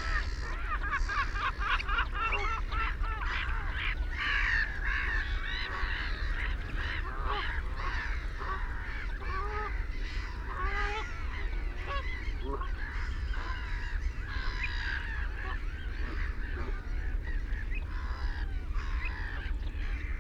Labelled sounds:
Black-headed Gull (Chroicocephalus ridibundus)
- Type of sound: call